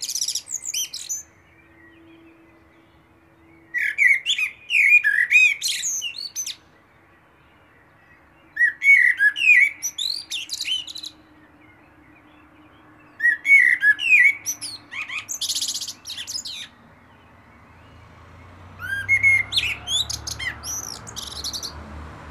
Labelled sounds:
Common Blackbird (Turdus merula)
- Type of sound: song